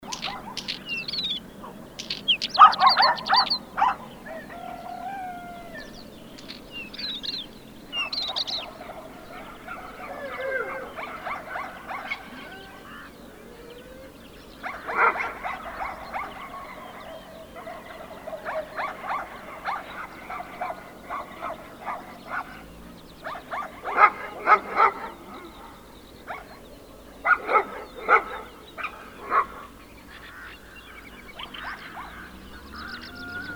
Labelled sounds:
Northern Wheatear (Oenanthe oenanthe)
- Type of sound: song
- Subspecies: oenanthe
- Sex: male
- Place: Ozorków, Polska, Poland
- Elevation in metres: 150
- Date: 2010-04-04 11:00
- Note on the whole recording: Aggressive mimicking of Phoenicurus ochruros by single male same as XC136651 and XC136652 and XC136653 and XC136654 and XC136655 and XC136656 singing from top the roof. Next motives